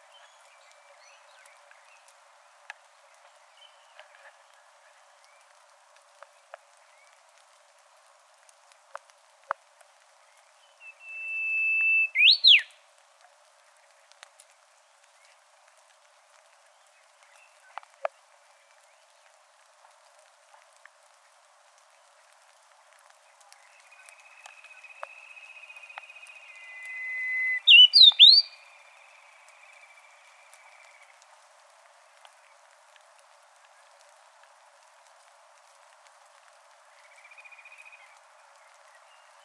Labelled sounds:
Brown-flanked Bush Warbler (Horornis fortipes)
- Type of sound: song